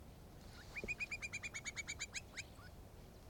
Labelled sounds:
Campo Flicker (Colaptes campestris)
- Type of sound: song
- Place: Ubajay, Departamento Colón, Entre Ríos, Argentina
- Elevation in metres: 30
- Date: 2023-05-15 10:00